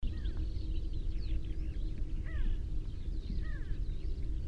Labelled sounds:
Pin-tailed Sandgrouse (Pterocles alchata)
- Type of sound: call
- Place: Campo de Belchite (near Belchite), Zaragoza, Aragón, Spain
- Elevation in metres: 260
- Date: 2022-05-12 11:00